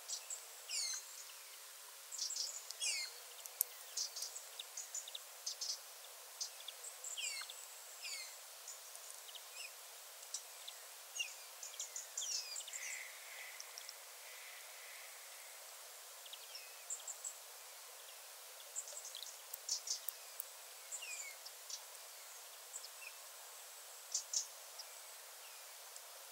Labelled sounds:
Spotted Nutcracker (Nucifraga caryocatactes)
- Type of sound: call